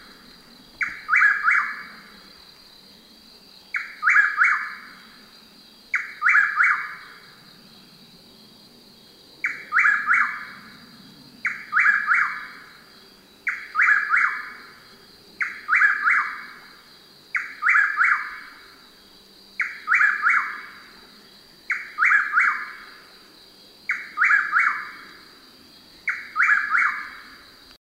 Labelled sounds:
Chuck-will's-widow (Antrostomus carolinensis)
- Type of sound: song